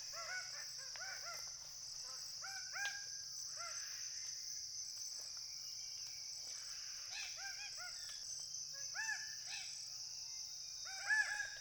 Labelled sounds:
Red Bird-of-paradise (Paradisaea rubra)
- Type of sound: song